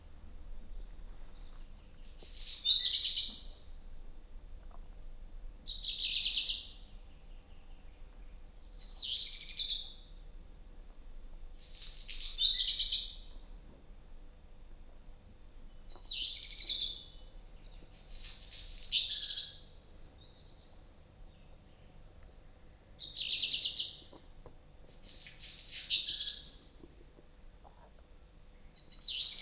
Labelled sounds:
Black Redstart (Phoenicurus ochruros)
- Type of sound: song
- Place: La Puebla de Castro, Huesca, Aragón, Spain
- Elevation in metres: 650
- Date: 2017-04-14 06:30